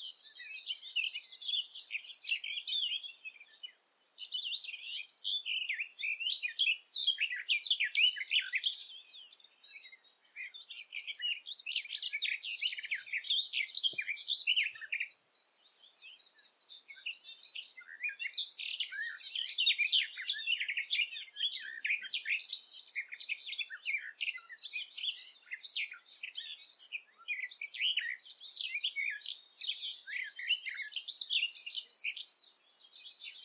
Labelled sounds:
Garden Warbler (Sylvia borin)
- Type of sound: song